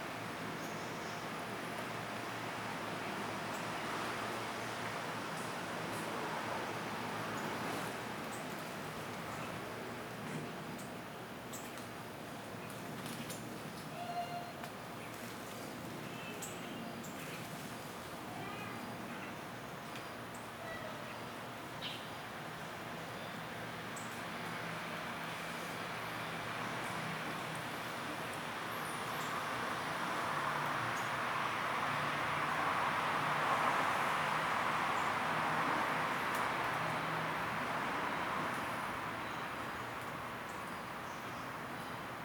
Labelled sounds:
White-eared Sibia (Heterophasia auricularis)
- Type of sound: call
- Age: adult
- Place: Taiwan (near Jiji), Nantou County, Taiwan Province, Taiwan
- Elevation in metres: 260
- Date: 2019-12-31 09:12
- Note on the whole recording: Soft, one-noted 8kHz call given by the same individuals as XC534382 while foraging. Distance less than 5 meters